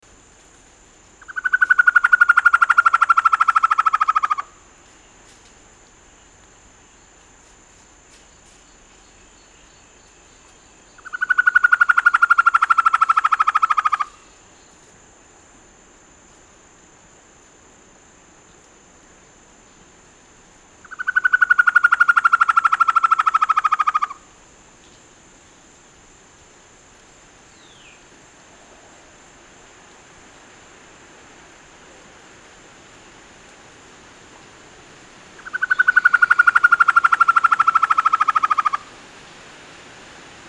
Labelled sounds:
Masked Antpitta (Hylopezus auricularis)
- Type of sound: song
- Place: Puerto Hamburgo, Riberalta, Beni, Bolivia
- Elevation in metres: 130
- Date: 2013-08-28 14:50
- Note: song in response to playback from the same bird as in XC146786